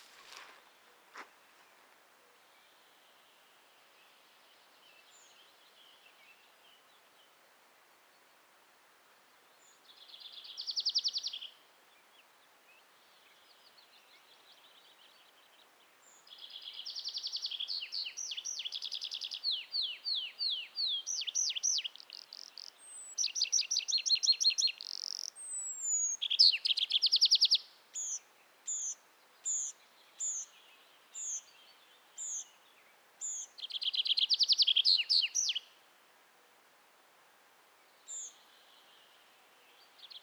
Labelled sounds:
Tree Pipit (Anthus trivialis)
- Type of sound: song